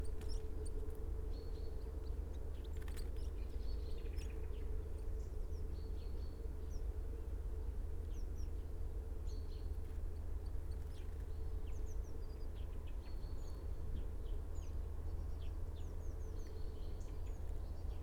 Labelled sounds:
Eurasian Blue Tit (Cyanistes caeruleus)
- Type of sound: call
- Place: Ryedale District (near West Lutton), North Yorkshire, England, United Kingdom
- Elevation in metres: 100
- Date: 2017-02-14 08:09